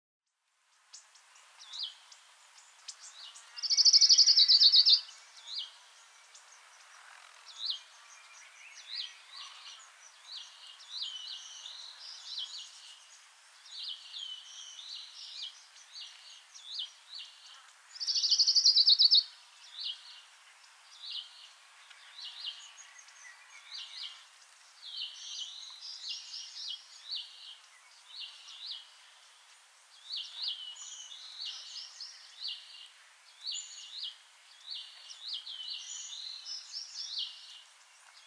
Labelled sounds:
Colima Warbler (Leiothlypis crissalis)
- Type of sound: song
- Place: Boot Springs Trail, Big Bend National Park, Brewster Co., Texas, United States
- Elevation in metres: 1500
- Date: 2011-06-22 09:38